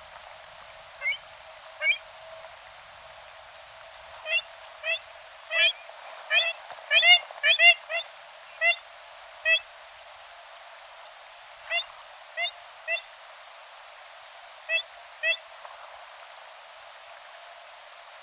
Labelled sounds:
Andean Avocet (Recurvirostra andina)
- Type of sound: call